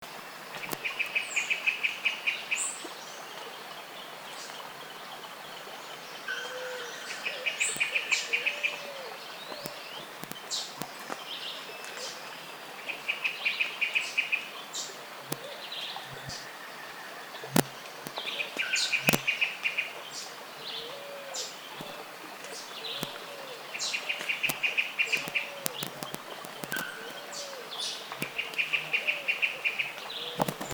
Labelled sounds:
White-collared Foliage-gleaner (Anabazenops fuscus)
- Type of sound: song
- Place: São Miguel Arcanjo, São Paulo, Brazil
- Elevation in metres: 800
- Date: 2014-10-18 07:00
- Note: FCF01332 - Fonoteca Casa da Floresta